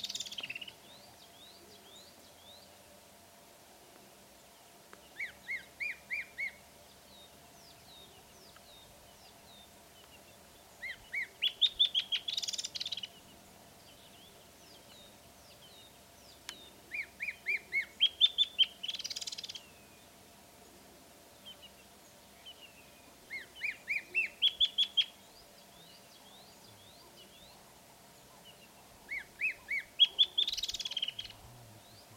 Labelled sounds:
Chestnut-vented Warbler (Curruca subcoerulea)
- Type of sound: song